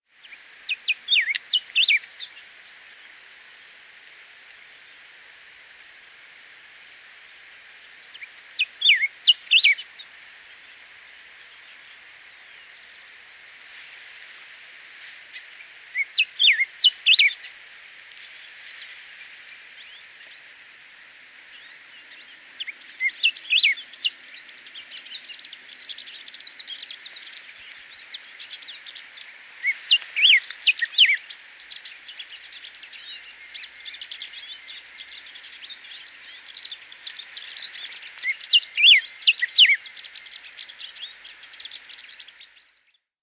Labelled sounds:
Golden-billed Saltator (Saltator aurantiirostris)